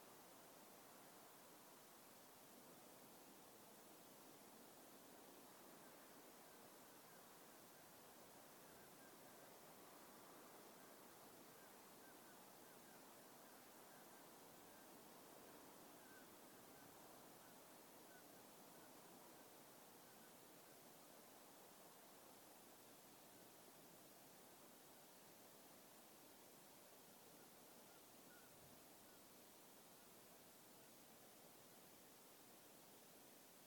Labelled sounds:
Common Scoter (Melanitta nigra)
- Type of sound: nocturnal flight call
- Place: Great Britain (near Penarth), Vale of Glamorgan, Wales, United Kingdom
- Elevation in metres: 40
- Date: 2022-04-03 23:19